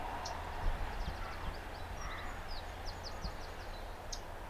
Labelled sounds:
Spotted Flycatcher (Muscicapa striata)
- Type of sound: call
- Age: adult, uncertain
- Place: Bartholomew's Wood, Postling Wents, Kent, England, United Kingdom
- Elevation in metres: 100
- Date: 2022-06-21 10:00